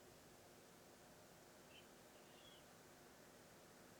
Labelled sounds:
Water Rail (Rallus aquaticus)
- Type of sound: flight call, nocturnal flight call
- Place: Wijk bij Duurstede, Utrecht, Netherlands
- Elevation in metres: 4
- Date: 2020-04-01 3:05
- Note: Nocturnal recording from backyard. Olympus LS12 with 2 Primo EM172 mics